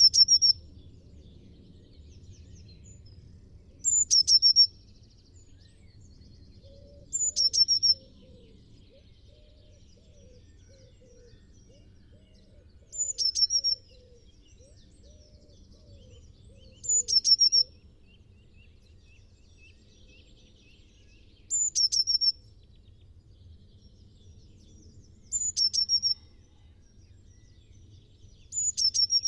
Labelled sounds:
Eurasian Blue Tit (Cyanistes caeruleus)
- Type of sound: call